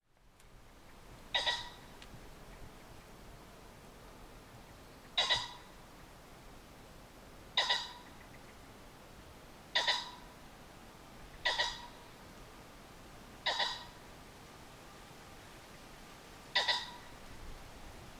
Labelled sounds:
Common Pheasant (Phasianus colchicus)
- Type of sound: call, song
- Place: Great Britain (near Stonnall), Staffordshire, England, United Kingdom
- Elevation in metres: 120
- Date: 2020-07-20 20:00
- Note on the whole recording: Not seen. Calling from crop field on edge of woodland copse